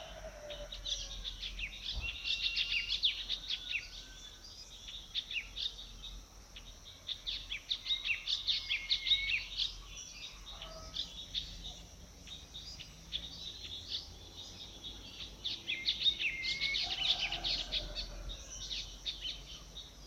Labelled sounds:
Ashy Drongo (Dicrurus leucophaeus)
- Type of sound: call